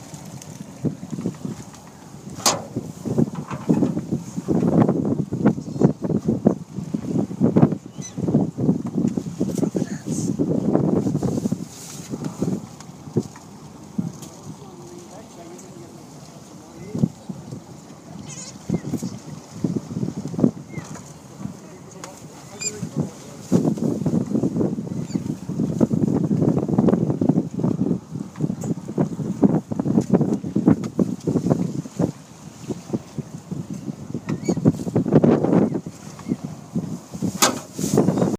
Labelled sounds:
Pomarine Jaeger (Stercorarius pomarinus)
- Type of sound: flight call